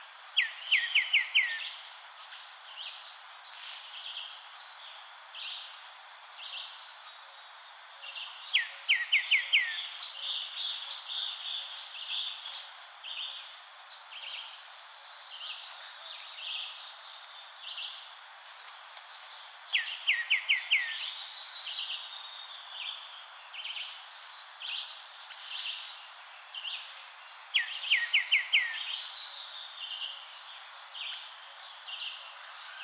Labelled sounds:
White-winged Becard (Pachyramphus polychopterus)
- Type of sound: song
- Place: Carmo road, Rio de Janeiro, Brazil
- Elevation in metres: 320
- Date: 2015-11-24